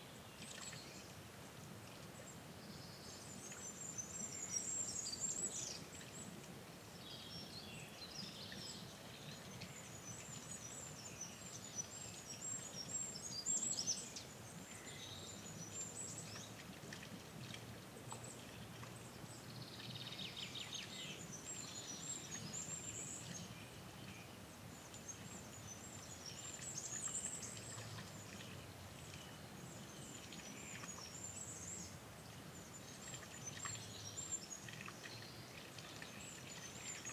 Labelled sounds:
Goldcrest (Regulus regulus)
- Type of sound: song